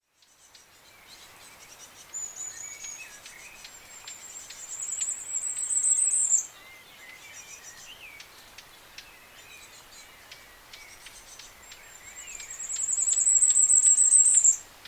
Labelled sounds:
Common Firecrest (Regulus ignicapilla)
- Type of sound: call, song
- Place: Ripe di Civitella, TE, Italy
- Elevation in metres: 700
- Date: 2016-06-03 13:00
- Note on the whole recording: A pair with three youngsters foraging among branches